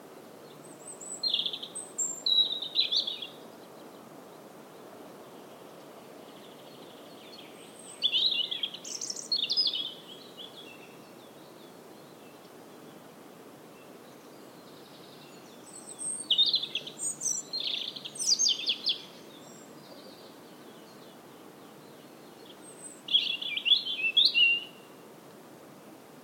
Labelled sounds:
European Robin (Erithacus rubecula)
- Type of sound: song